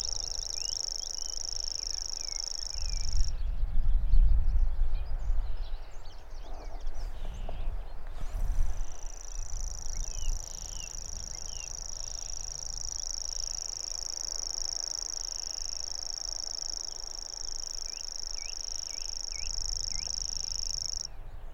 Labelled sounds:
Common Grasshopper Warbler (Locustella naevia)
- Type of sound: song